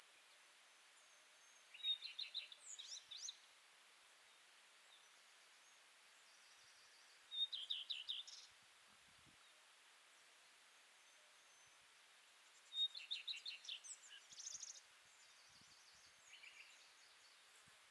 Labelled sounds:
Common Redstart (Phoenicurus phoenicurus)
- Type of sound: imitation, song
- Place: Ponte de Sor, Ponte de Sor, Portalegre District, Portugal
- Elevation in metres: 170
- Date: 2023-04-19 11:30